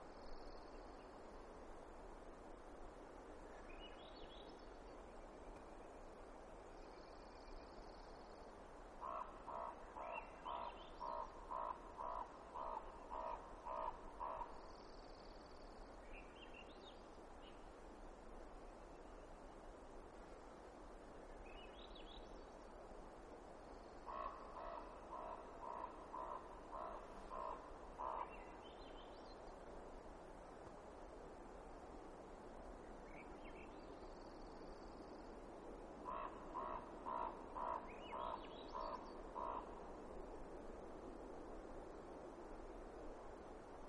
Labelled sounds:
Northern Raven (Corvus corax)
- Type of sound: call